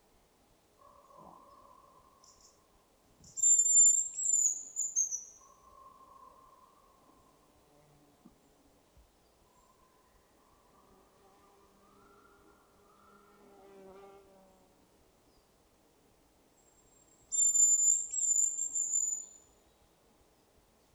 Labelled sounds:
Hazel Grouse (Tetrastes bonasia)
- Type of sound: song